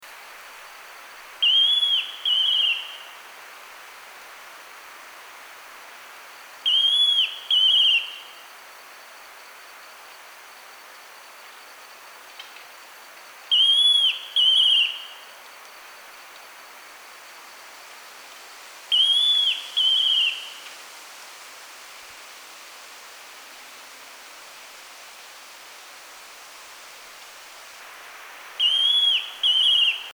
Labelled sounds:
Montane Nightjar (Caprimulgus poliocephalus)
- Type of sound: flight call
- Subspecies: guttifer
- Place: Chelinda Campground, Nyika National Park, Rumphi, Northern Region, Malawi
- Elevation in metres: 2300
- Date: 2015-12-01 19:15